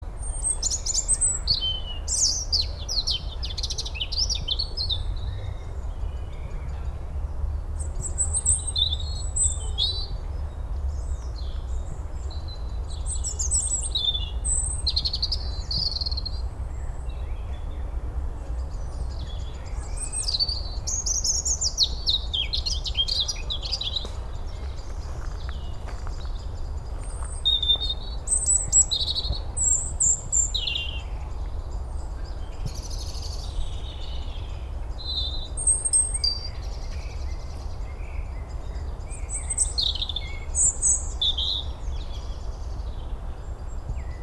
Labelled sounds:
European Robin (Erithacus rubecula)
- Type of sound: song
- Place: Rennes, Ille-et-Vilaine, Brittany, France
- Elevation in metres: 50
- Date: 2013-03-13 19:00
- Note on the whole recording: Robin perched on a branch 5m from me, 8m from the ground, singing clearly and pointed towards me, most of the time. Recorded on a footpath in Parc Gayeulles. Some background birds and some occasional football practice. And a jogger goes past at about 2m10. Weather was OK but it started raining a minute or two after the recording. Recorded with an Edirol R09 directly to MP3, no postprocessing